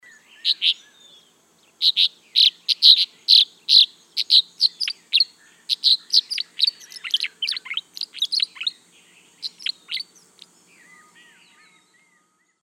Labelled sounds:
Brown-chested Martin (Progne tapera)
- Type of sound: song
- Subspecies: fusca
- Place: Brazil Aquidauana, MS. Road to Barra Mansa, Brazil
- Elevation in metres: 174
- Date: 2000-01-11 08:06